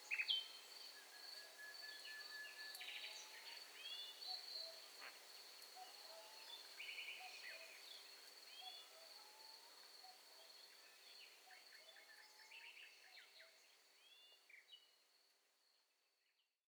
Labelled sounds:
Common Nightingale (Luscinia megarhynchos)